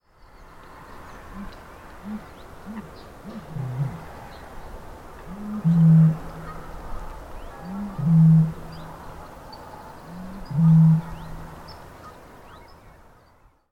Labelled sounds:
Eurasian Bittern (Botaurus stellaris)
- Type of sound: song
- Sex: male
- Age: adult
- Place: Bentinkswellen, Zalk, Overijssel, Netherlands
- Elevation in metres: 0
- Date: 2024-03-22 19:00
- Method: in the hand